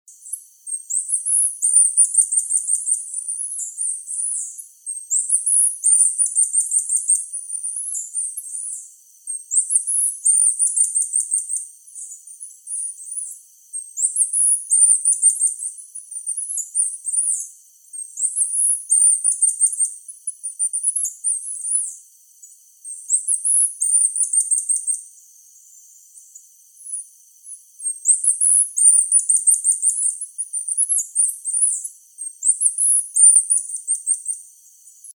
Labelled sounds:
Chestnut-capped Brushfinch (Arremon brunneinucha)
- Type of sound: song
- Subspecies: frontalis
- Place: RNA Arrierito Anioqueño, Colombia
- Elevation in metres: 1600
- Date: 2013-03-19